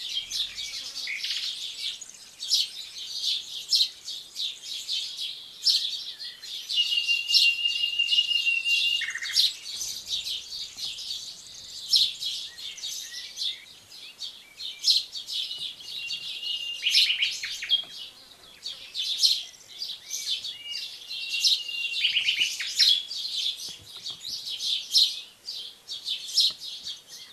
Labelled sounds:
House Sparrow (Passer domesticus)